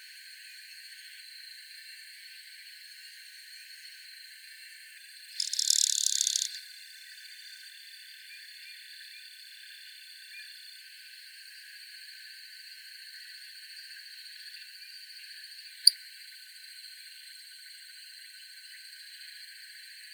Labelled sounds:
Sickle-winged Nightjar (Eleothreptus anomalus)